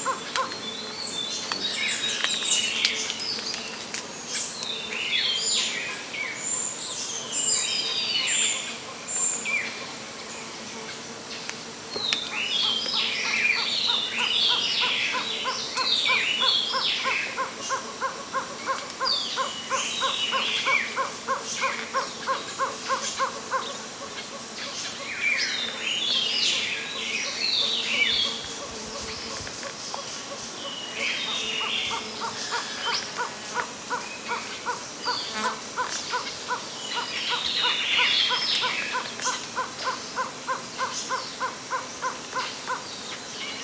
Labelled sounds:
Slaty-tailed Trogon (Trogon massena)
- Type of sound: song